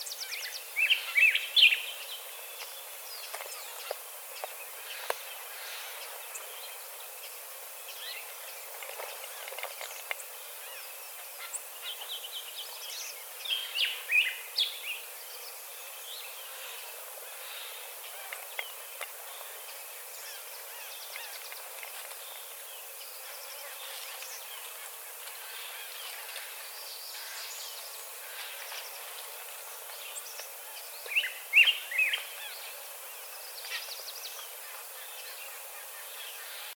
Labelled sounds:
Black-headed Grosbeak (Pheucticus melanocephalus)
- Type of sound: song